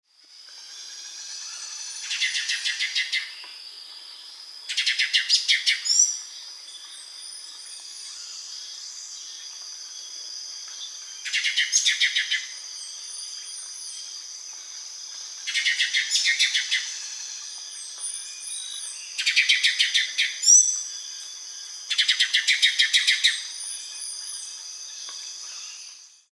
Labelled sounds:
Ochre-breasted Tanager (Chlorothraupis stolzmanni)
- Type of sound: call
- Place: Reserva Las Tangaras, Mindo, Pichincha, Ecuador
- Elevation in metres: 1400
- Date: 2013-12-15 17:37